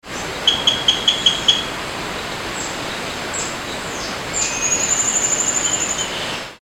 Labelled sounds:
Moustached Puffbird (Malacoptila mystacalis)
- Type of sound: song
- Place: Andes (near Circasia), Circasia, Quindío, Colombia
- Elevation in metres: 1700
- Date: 2019-08-26 13:00
- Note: Cerca al nido con dos polluelos